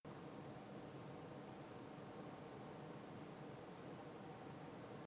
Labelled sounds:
Spotted Flycatcher (Muscicapa striata)
- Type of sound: flight call, nocturnal flight call
- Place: Ida Gerhard, Netherlands
- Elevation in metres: 10
- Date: 2021-05-10 00:31